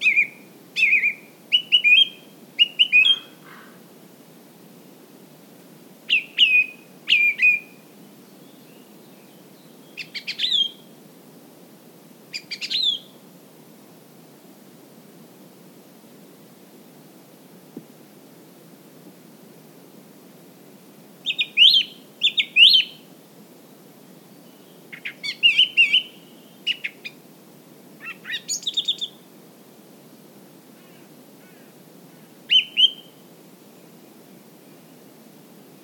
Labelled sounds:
Song Thrush (Turdus philomelos)
- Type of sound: song